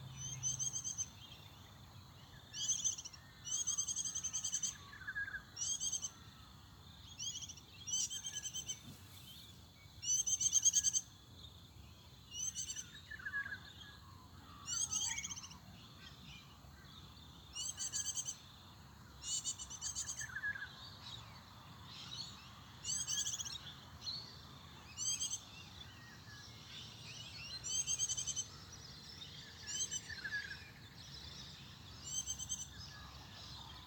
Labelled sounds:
Silvereye (Zosterops lateralis)
- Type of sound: call
- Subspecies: cornwalli
- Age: adult
- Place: Aspley, Brisbane City, Queensland, Australia
- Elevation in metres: 30
- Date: 2020-01-02 06:13
- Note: single bird within a small foraging flock calling, all other members silent